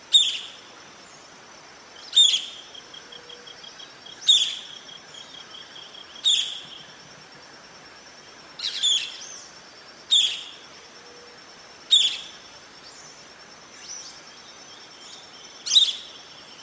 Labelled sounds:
Boat-billed Flycatcher (Megarynchus pitangua)